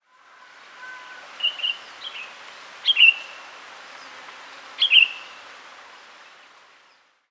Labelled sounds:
Sooty-headed Bulbul (Pycnonotus aurigaster)
- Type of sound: song
- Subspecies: klossi
- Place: Huay Laeng Royal Project, Wiang Kaen District, Chiang Rai, Thailand
- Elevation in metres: 1000
- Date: 2023-01-14 12:54